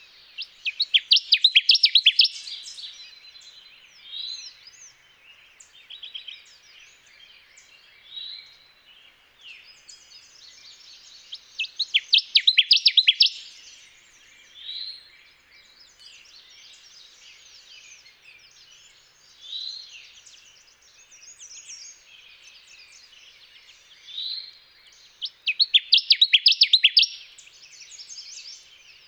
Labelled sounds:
Connecticut Warbler (Oporornis agilis)